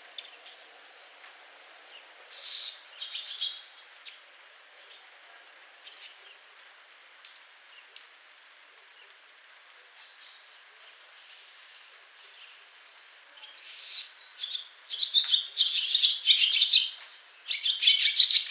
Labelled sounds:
Barn Swallow (Hirundo rustica)
- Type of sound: song